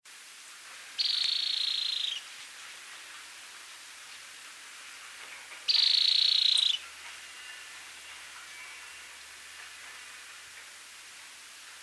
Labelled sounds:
Tufted Tit-Tyrant (Anairetes parulus)
- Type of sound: duet, song
- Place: Piedra Azul Alto, Puerto Montt, Llanquihue, Los Lagos, Chile
- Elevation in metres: 100
- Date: 2020-02-27 15:30
- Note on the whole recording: DCB 801-15